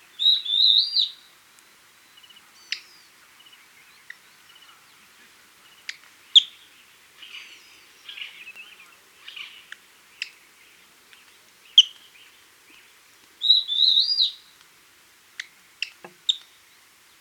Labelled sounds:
Stripe-backed Antbird (Myrmorchilus strigilatus)
- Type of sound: song